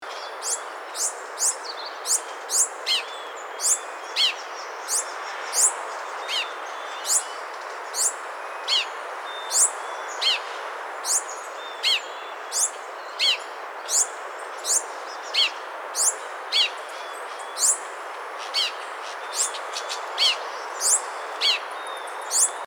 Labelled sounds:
Crimson-backed Tanager (Ramphocelus dimidiatus)
- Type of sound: call
- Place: Parque Metropolitano, Panama
- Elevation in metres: 50
- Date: 2009-03-17 07:40